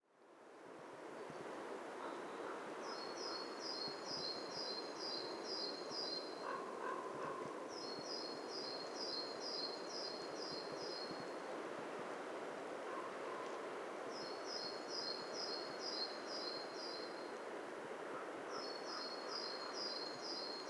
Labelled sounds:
Northern Raven (Corvus corax)
- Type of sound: call, flight call
- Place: Värmdö, Stockholms län, Sweden
- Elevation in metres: 40
- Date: 2023-02-25 08:00